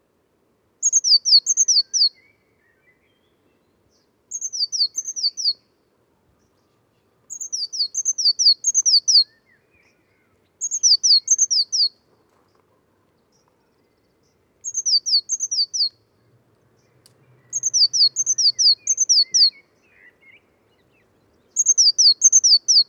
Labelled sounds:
Eurasian Blue Tit (Cyanistes caeruleus)